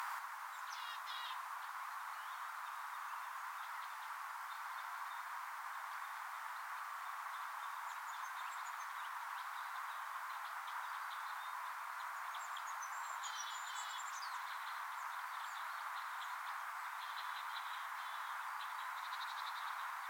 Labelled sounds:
Willow Tit (Poecile montanus)
- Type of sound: call
- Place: Siebentischwald, Augsburg, Bavarian Swabia, Bavaria(katta 1), Germany
- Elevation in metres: 500
- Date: 2016-02-09 11:30